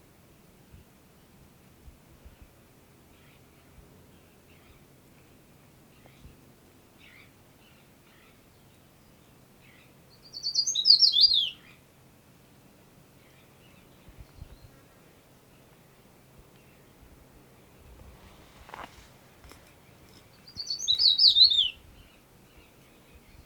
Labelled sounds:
Mangrove Warbler (Setophaga petechia)
- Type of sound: song